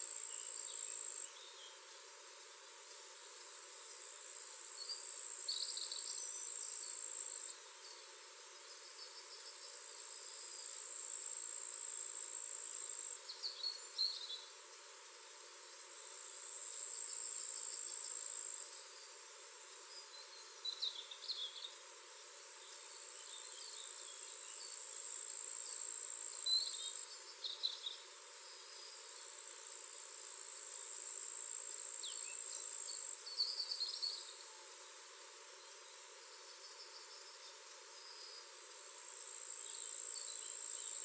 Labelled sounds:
European Robin (Erithacus rubecula)
- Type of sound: song